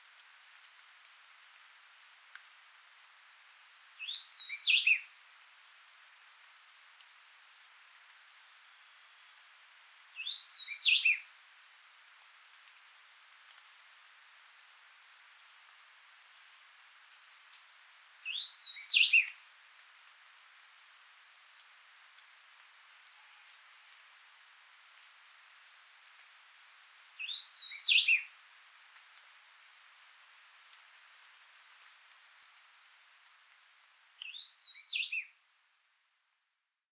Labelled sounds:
Speckle-breasted Wren (Pheugopedius sclateri)
- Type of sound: song